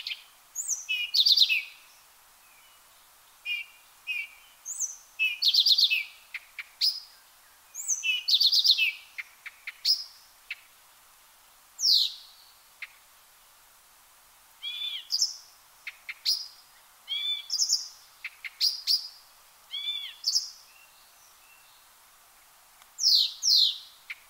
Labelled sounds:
Blyth's Reed Warbler (Acrocephalus dumetorum)